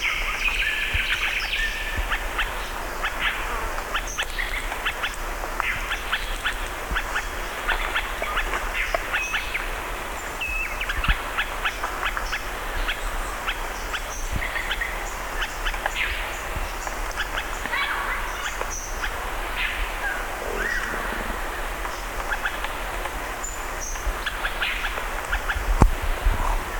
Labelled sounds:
Scarlet-backed Woodpecker (Veniliornis callonotus)
- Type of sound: call